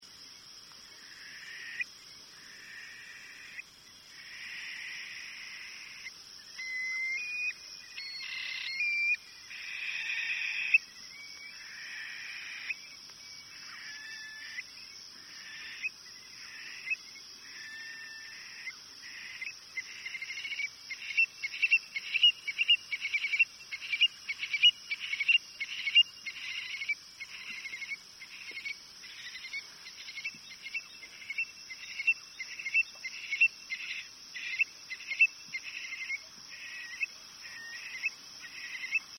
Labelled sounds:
Eurasian Stone-curlew (Burhinus oedicnemus)
- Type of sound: call
- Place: Embassament d'Utxesa-Secà, Segrià, Catalunya, Spain
- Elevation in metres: 150
- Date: 2021-08-18 21:00